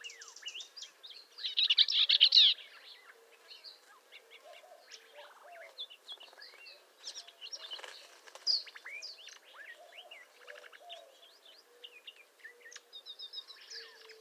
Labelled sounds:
Curve-billed Thrasher (Toxostoma curvirostre)